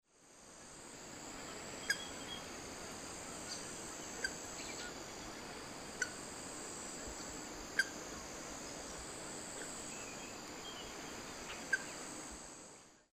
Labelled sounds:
Australasian Swamphen (Porphyrio melanotus)
- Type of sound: call
- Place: Hasties Swamp National Park, Queensland, Australia
- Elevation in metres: 750
- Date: 2015-08-19 11:00
- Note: bird foraging in swampy area